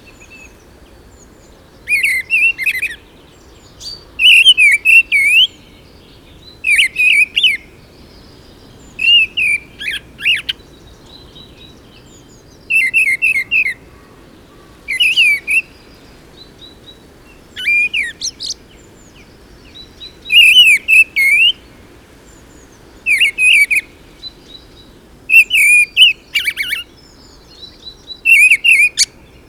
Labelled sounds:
Mistle Thrush (Turdus viscivorus)
- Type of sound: song